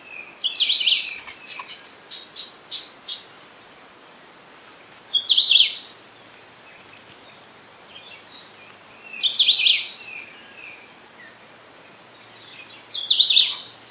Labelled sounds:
Buff-cheeked Greenlet (Pachysylvia muscicapina)
- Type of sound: song
- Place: Presidente Figueiredo, Amazonas, Brazil
- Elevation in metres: 70
- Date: 2019-08-03 7:45